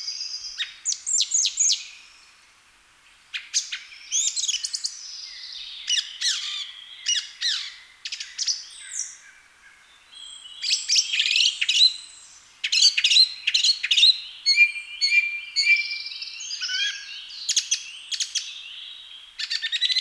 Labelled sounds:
Song Thrush (Turdus philomelos)
- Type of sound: song